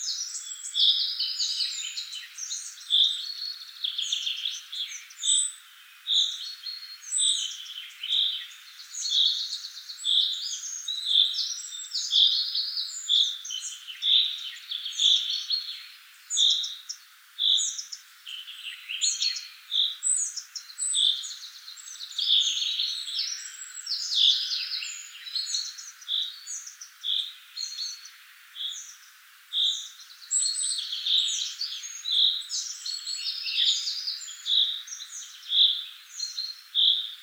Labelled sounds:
Spotted Flycatcher (Muscicapa striata)